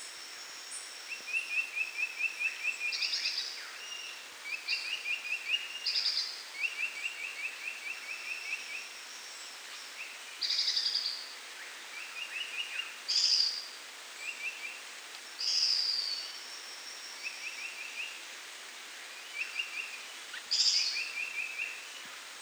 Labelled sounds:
Dwarf Tyrant-Manakin (Tyranneutes stolzmanni)
- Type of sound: alarm call, call
- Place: Rio Guaporé, Reserva Extrativista de Curralinho, Costa Marques, Rondônia, Brazil
- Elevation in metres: 145
- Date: 2001-11-29 14:46
- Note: DCB 377-3a